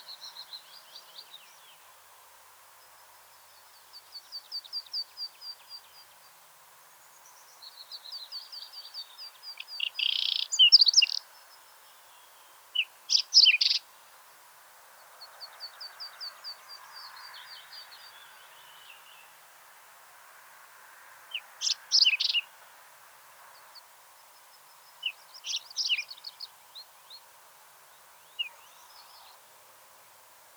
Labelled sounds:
Whinchat (Saxicola rubetra)
- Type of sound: song